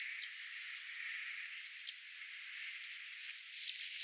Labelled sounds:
Myrtle Warbler (Setophaga coronata)
- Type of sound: call, flight call
- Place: Sandy Hook, Monmouth Co., NJ, United States
- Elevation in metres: 0
- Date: 2022-02-11 08:00